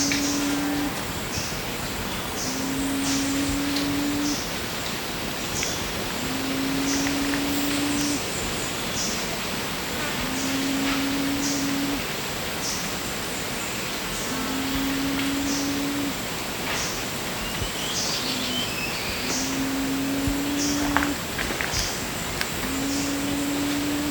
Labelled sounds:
Rufous-vented Ground Cuckoo (Neomorphus geoffroyi)
- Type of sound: song
- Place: Altos de Campana National Park (near Campana, Panama), Capira District, Panamá, Panama
- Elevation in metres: 800
- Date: 2022-03-10 12:28